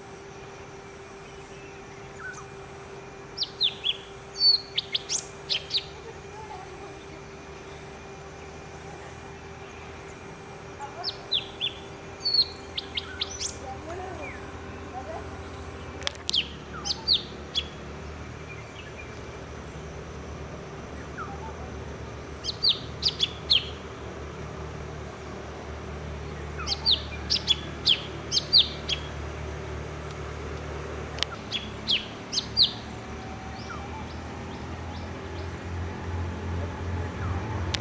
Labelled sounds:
Golden-fronted Leafbird (Chloropsis aurifrons)
- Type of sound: call